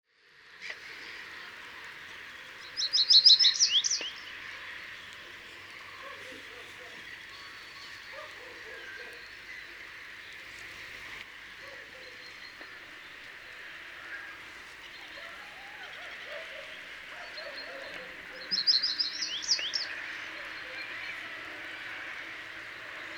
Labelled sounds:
Common Reed Bunting (Emberiza schoeniclus)
- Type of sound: song
- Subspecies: schoeniclus
- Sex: male
- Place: Gmina Jeziorzany (near Jeziorzany), lubartowski, lubelskie, Poland
- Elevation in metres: 130
- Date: 2018-03-31 18:50